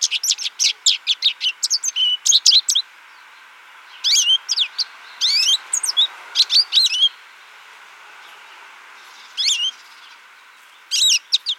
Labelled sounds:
American Goldfinch (Spinus tristis)
- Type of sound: song